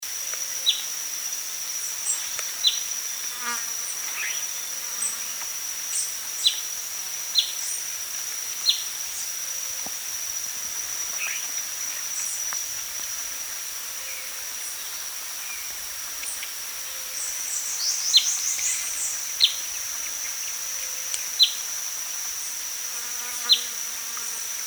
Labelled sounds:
Guianan Tyrannulet (Zimmerius acer)
- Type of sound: call
- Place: IBAMA reserve between Teresina and Altos, PI, Brazil
- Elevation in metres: 220
- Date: 1998-03-07 08:33